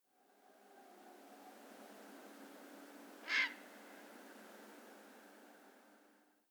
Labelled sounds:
Grey Heron (Ardea cinerea)
- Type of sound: nocturnal flight call
- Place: Tychy Hetmańska (near Tychy), Tychy, śląskie, Poland
- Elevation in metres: 260
- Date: 2021-02-20 04:54